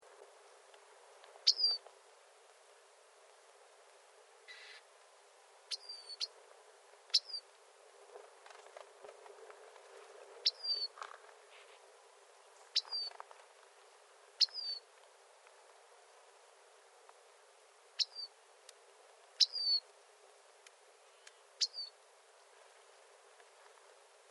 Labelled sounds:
Rock Wren (Salpinctes obsoletus)
- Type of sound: call
- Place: Los Padres National Forest, Santa Barbara, California, United States
- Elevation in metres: 1700
- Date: 2012-06-26 18:38
- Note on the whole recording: Typical call notes and occasional scolds from a pair of birds flitting through rocks along roadside in montane scrub. Break in recording was about 30 sec. Buffeting wind noise below 150Hz filtered out